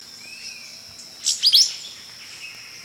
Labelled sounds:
Black-faced Grosbeak (Caryothraustes poliogaster)
- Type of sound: call
- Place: Uxpanapa road, Vera Cruz, Mexico
- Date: 2001-03-18 07:30
- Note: ID certainty 100%. (Archiv. tape 124 side A track 13 seq. B)